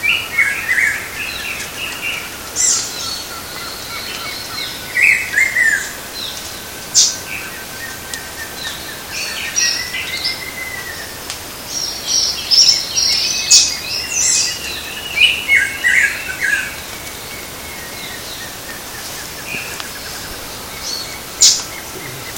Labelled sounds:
Black-throated Grosbeak (Saltator fuliginosus)